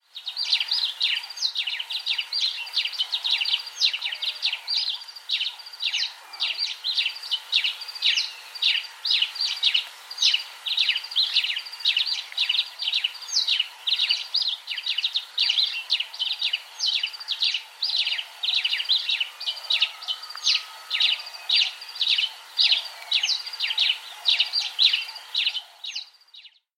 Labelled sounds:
Cape Sparrow (Passer melanurus)
- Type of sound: dawn song, song
- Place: Karoo Gariep Nature Reserve, Hanover, Northern Cape, South Africa
- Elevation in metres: 1300
- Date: 2020-10-17 04:58
- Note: Dawn chorus from a farm garden